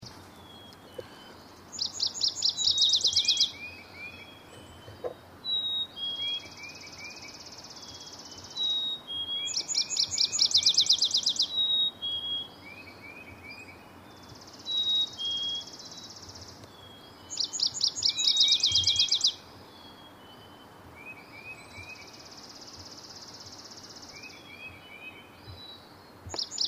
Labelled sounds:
Tufted Titmouse (Baeolophus bicolor)
- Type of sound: song
- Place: Jamestown, Chautauqua County, New York, United States
- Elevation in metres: 480
- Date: 2021-05-03 06:30